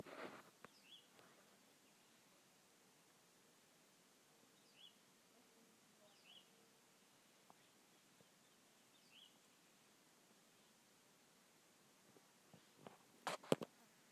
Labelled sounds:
Hutton's Vireo (Vireo huttoni)
- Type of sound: song
- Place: Reef Campground, Carr Canyon, Cochise County, Arizona, United States
- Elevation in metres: 2200
- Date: 2019-07-01 09:30